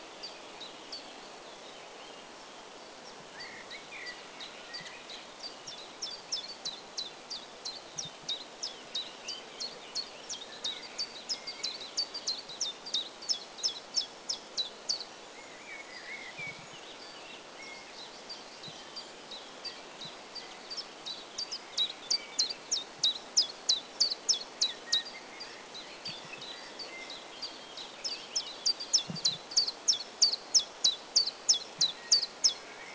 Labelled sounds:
Common Chiffchaff (Phylloscopus collybita)